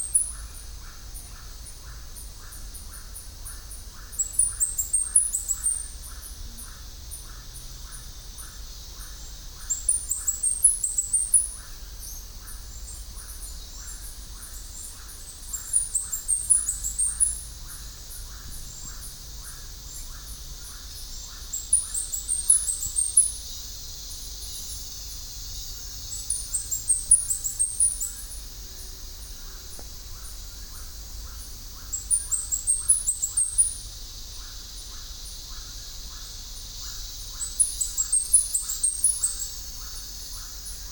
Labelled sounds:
Orange-billed Sparrow (Arremon aurantiirostris)